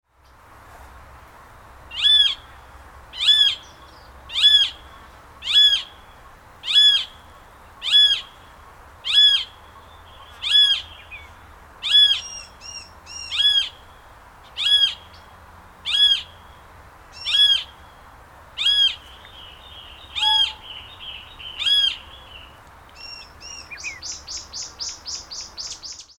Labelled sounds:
Green-backed Woodpecker (Campethera cailliautii)
- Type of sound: song
- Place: Kamfinsa Area, Copperbelt Province, Zambia
- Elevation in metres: 1200
- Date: 2023-09-04